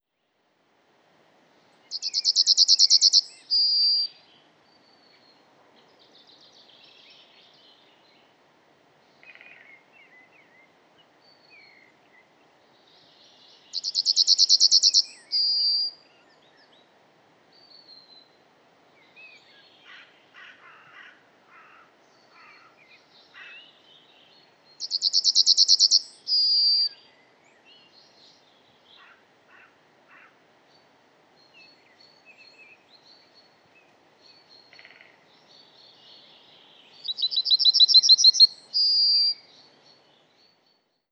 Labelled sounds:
Yellowhammer (Emberiza citrinella)
- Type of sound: song
- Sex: male
- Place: Baggböle, Umeå, Västerbottens län, Sweden
- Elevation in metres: 10
- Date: 2021-04-06 07:30